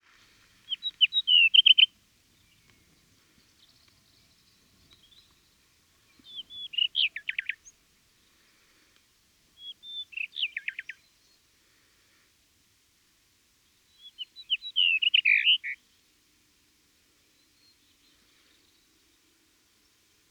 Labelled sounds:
Common Rock Thrush (Monticola saxatilis)
- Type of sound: song
- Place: Arrondissement de Carpentras (near Bédoin), Vaucluse, Provence-Alpes-Côte d'Azur, France
- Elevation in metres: 1800
- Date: 2022-05-16 09:00